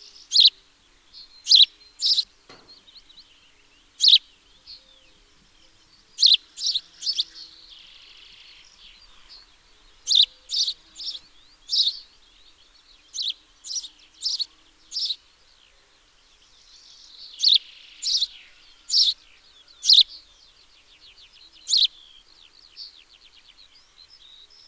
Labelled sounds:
House Sparrow (Passer domesticus)
- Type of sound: song